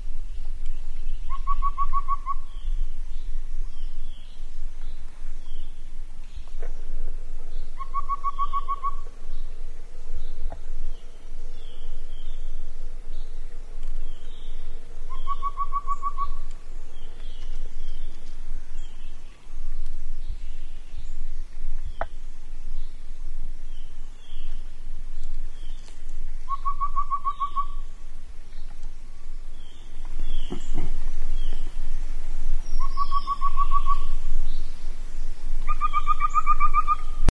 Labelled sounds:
Slender-billed Scimitar Babbler (Pomatorhinus superciliaris)